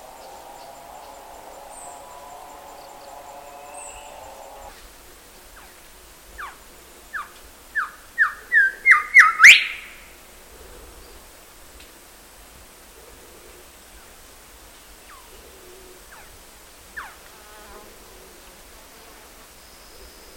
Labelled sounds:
Black-chinned Whistler (Pachycephala mentalis)